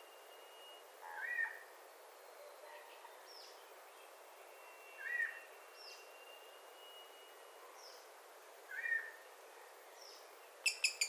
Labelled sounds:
Brown-breasted Bamboo Tyrant (Hemitriccus obsoletus)